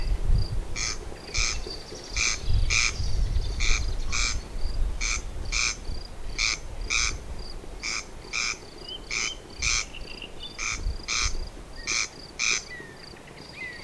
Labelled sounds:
Corn Crake (Crex crex)
- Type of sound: song
- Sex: male
- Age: adult
- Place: Ruda Rzeczka village, Gmina Czarna Białostocka, białostocki, podlaskie, Poland
- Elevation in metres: 130
- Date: 2019-06-17 20:30